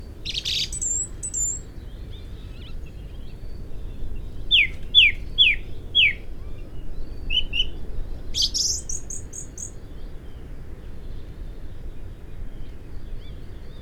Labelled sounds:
Song Thrush (Turdus philomelos)
- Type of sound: song
- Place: Argyll and Bute, Scotland, United Kingdom
- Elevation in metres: 0
- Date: 2018-05-24 05:50